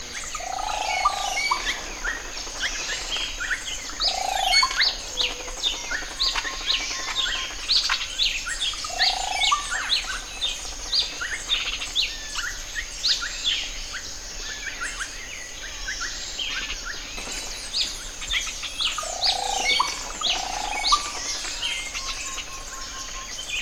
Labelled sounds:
Crested Oropendola (Psarocolius decumanus)
- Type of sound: song
- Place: Casa Maria, Carabobo 700 -, Venezuela
- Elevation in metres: 750
- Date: 1995-06-03 08:30